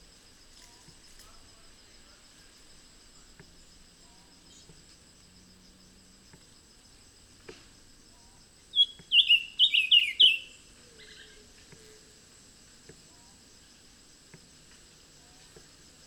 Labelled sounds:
Rose-throated Tanager (Piranga roseogularis)
- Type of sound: song